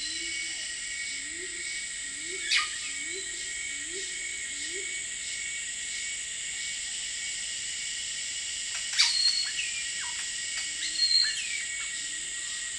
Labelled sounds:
Tooth-billed Bowerbird (Scenopoeetes dentirostris)